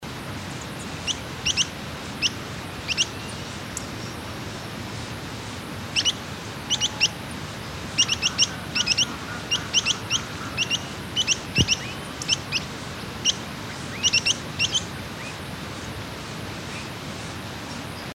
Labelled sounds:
Line-cheeked Spinetail (Cranioleuca antisiensis)
- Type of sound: call
- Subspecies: antisiensis
- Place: Azuay: upper Yunguilla Valley, Ecuador
- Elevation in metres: 1650
- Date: 1998-11-18 05:55